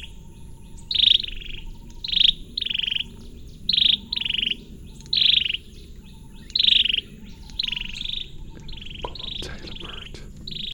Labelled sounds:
Dark-necked Tailorbird (Orthotomus atrogularis)
- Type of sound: call